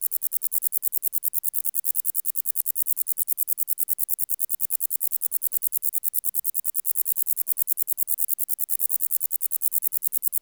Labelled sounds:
Croatian Meadow Bush-cricket (Bicolorana kraussi)
- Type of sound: calling song